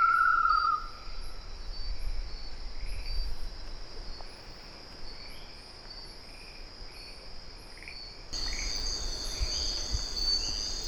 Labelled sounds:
Great Tinamou (Tinamus major)
- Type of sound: song